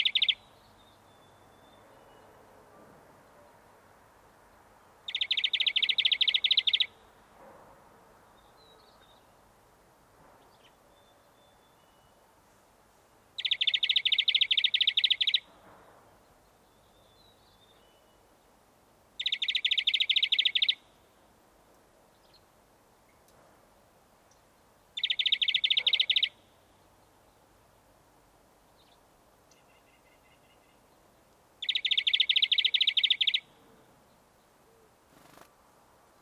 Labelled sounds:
Juniper Titmouse (Baeolophus ridgwayi)
- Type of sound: song